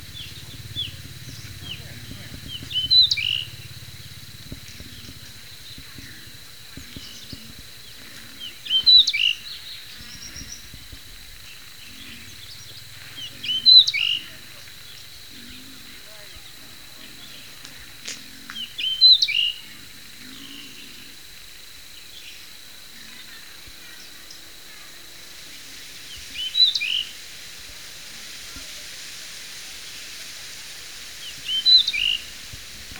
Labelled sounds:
Pied Bush Chat (Saxicola caprata)
- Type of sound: song
- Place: near Kalau (FL), Myanmar
- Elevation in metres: 1400
- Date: 2019-02-19 17:19